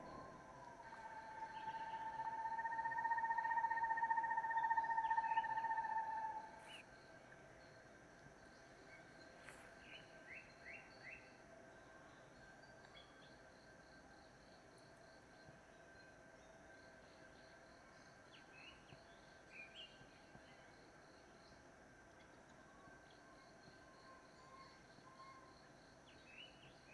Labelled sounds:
Asian Barred Owlet (Glaucidium cuculoides)
- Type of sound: song
- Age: adult
- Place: Sun Yat-sen University, Guangzhou Shi, Guangdong Sheng, China
- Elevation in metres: 20
- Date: 2024-02-15 06:27